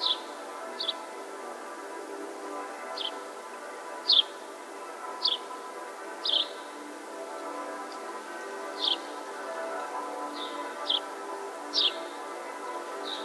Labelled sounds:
House Sparrow (Passer domesticus)